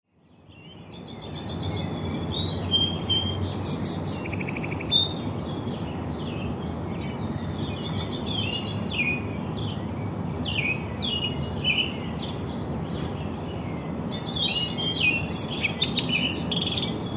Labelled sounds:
Song Sparrow (Melospiza melodia)
- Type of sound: song
- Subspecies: mexicana
- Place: Álvaro Obregón, Ciudad de México, Mexico
- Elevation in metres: 2300
- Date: 2022-04-05 06:03
- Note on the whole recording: Stereo-recorded (WAV) on a Redmi Note 10S smartphone. An airplane (1:16) and many other birds can be heard in the background. Being an urban specimen, I deliberately did not filter out the city background noise. As of April 3, 2022, Mexico City is under Daylight Saving Time (DST) (this means earlier active and noisy city), but this recording timestamp is still 'standard time'. Volume gain applied. This specimen is the same one as in other of my recordings, I call it Quino. Quino likes to come to a neighbor's same peach-tree and at about the same time every morning (based on the amount of light, I guess). This recording is a "full Quino show": 23 phrases. It starts a few seconds before Quino arrives at the tree and begins to sing and ends when it finally flies away. SInce the usual peach-tree that Quino arrives at has become densely populated with new leaves Quino chose more distant bougainvillea branches –with less leaves– that the ones he used to sit in. Distance from bird to recording device: aprox. 4 m